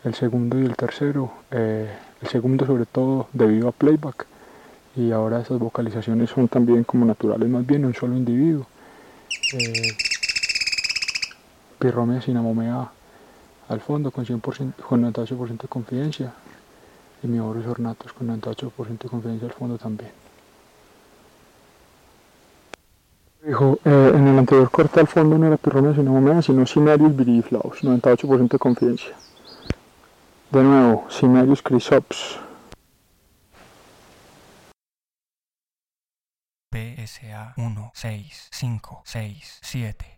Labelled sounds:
Black-throated Tody-Tyrant (Hemitriccus granadensis)
- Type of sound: song